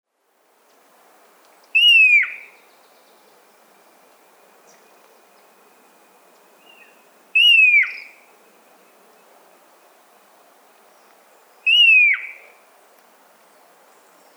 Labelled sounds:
Ocellated Tapaculo (Acropternis orthonyx)
- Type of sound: call
- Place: Reserva Rio Blanco, Aguas de Manizales, Manizales, Colombia
- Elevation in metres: 2200
- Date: 2017-02-03 08:56
- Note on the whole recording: Same individual featured in XC374408. Habitat: primary forest